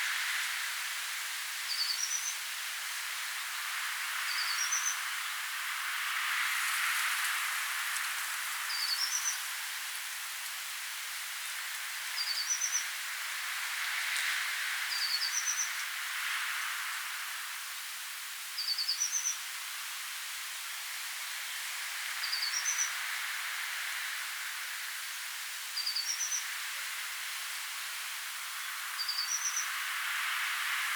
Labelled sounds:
Eurasian Blue Tit (Cyanistes caeruleus)
- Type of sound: song